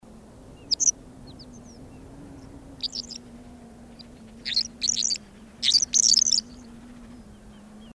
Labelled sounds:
Horned Lark (Eremophila alpestris)
- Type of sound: call, call in flight
- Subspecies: brandti
- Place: Telmen Nuur, Mongolia
- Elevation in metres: 2170
- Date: 2013-05-25 17:50